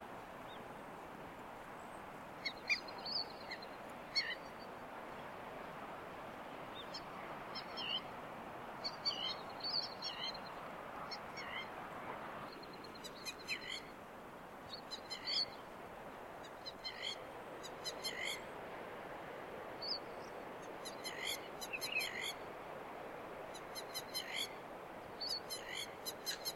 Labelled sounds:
Black-winged Lapwing (Vanellus melanopterus)
- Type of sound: call
- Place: Butterworth (near KwaGcaleka), Amatole, Eastern Cape, South Africa
- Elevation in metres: 10
- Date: 2015-06-15 12:30
- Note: In paddock behind Wavecrest resort